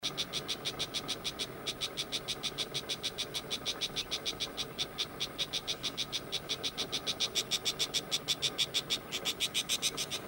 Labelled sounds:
Brown Shrike (Lanius cristatus)
- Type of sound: call
- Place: Ernakulam, Ernakulam, Kerala, India
- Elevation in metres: 30
- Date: 2013-02-10 09:00
- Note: The sound is extracted from the video I have taken while I was shooting the Brown Shrike